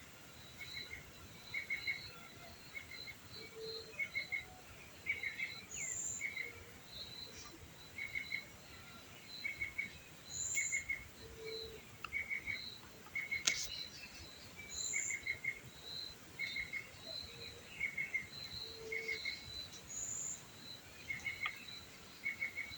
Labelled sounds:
Northern White-fringed Antwren (Formicivora intermedia)
- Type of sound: song
- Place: Santa Ana (near Machuruca), Carirubana, Falcón, Venezuela
- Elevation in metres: 360
- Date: 2022-09-23 08:00